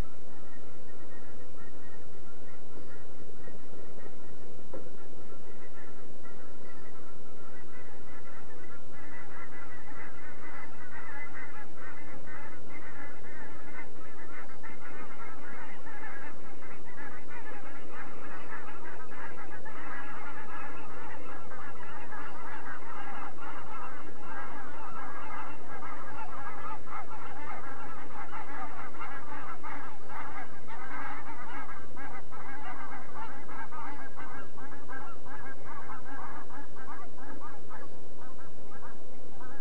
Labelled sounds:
Barnacle Goose (Branta leucopsis)
- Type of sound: nocturnal flight call